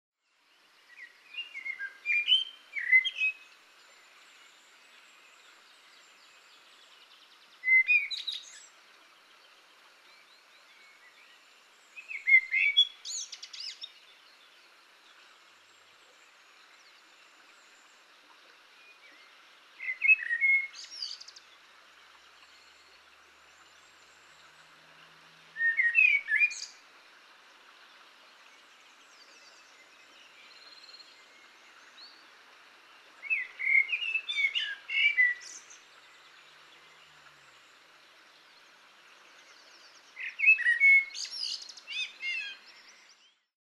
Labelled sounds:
Common Blackbird (Turdus merula)
- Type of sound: song
- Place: Ribeira Da Vaca, Madeira, Madeira, Portugal
- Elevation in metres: 480
- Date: 2017-06-03 15:00